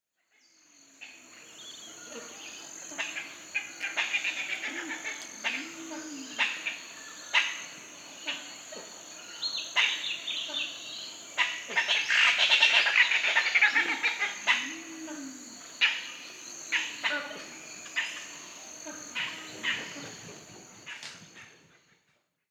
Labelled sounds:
Oriental Dollarbird (Eurystomus orientalis)
- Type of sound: call, song
- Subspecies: pacificus
- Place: Sweetwater Lake, Lakefield NP, Queensland, Australia
- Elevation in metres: 20
- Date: 2018-09-02 07:00